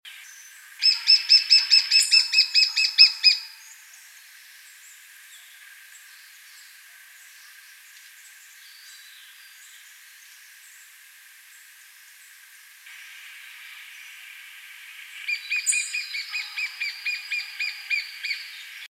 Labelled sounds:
Lesser Spotted Woodpecker (Dryobates minor)
- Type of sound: song
- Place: Terelj, Erdene, Töv, Mongolia
- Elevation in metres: 1500
- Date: 2017-06-09 06:46